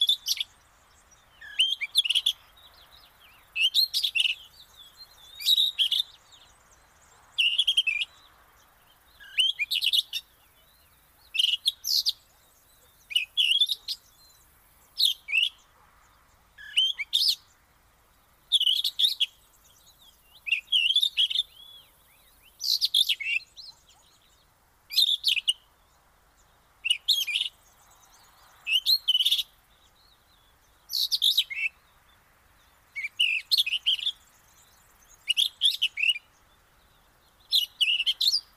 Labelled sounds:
Rufous-tailed Scrub Robin (Cercotrichas galactotes)
- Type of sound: song